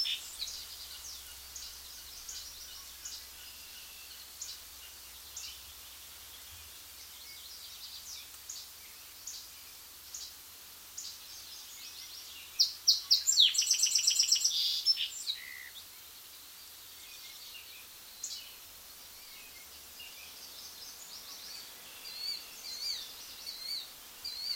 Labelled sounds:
Song Sparrow (Melospiza melodia)
- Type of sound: song